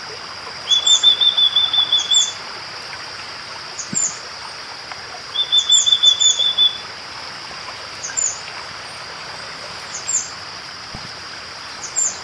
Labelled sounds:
Masked Gnatcatcher (Polioptila dumicola)
- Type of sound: song
- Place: Setor Samambaia, mata seca, perto da UFG-Agronomia, Goiânia-Goiás, Brazil
- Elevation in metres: 750
- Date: 2019-04-09 6:27